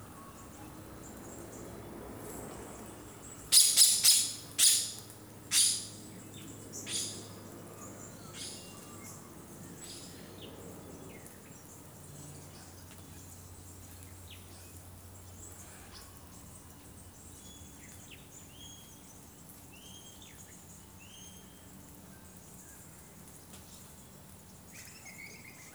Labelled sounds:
Brown Thornbill (Acanthiza pusilla)